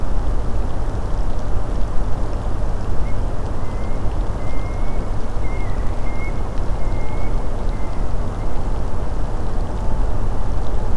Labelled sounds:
Eurasian Stone-curlew (Burhinus oedicnemus)
- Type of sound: nocturnal flight call
- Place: Arrondissement de Tulle (near Tulle), Corrèze, Nouvelle-Aquitaine, France
- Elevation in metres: 320
- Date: 2024-03-03 22:45